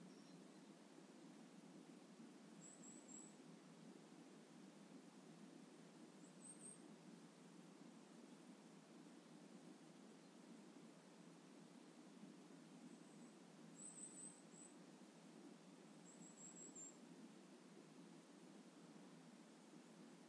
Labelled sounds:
Goldcrest (Regulus regulus)
- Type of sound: call
- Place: Bobingen / Schwettinger -in Bayern, Germany
- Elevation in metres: 516
- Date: 2020-11-01